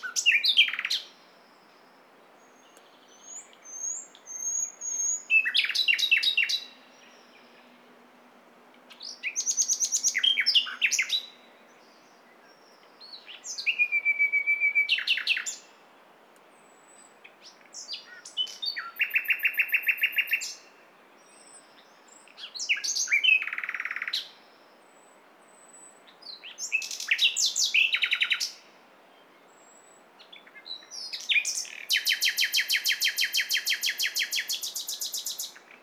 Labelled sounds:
Common Nightingale (Luscinia megarhynchos)
- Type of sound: song